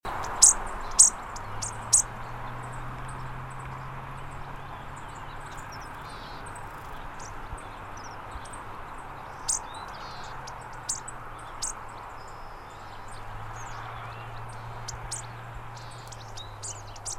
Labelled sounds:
American Bushtit (Psaltriparus minimus)
- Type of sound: call
- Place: Pedder Bay, Metchosin, Vancouver Island, BC, Canada
- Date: 2012-07-25 06:02